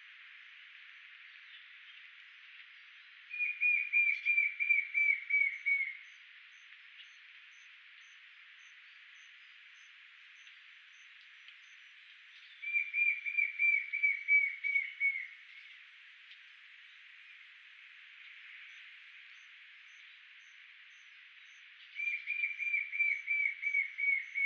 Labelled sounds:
White-shouldered Fire-eye (Pyriglena leucoptera)
- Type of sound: song